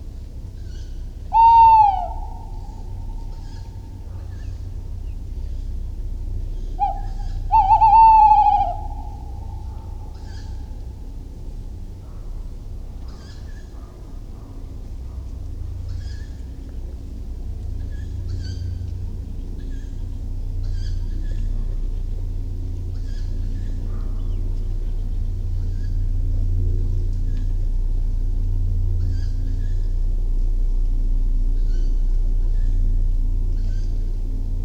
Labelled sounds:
Tawny Owl (Strix aluco)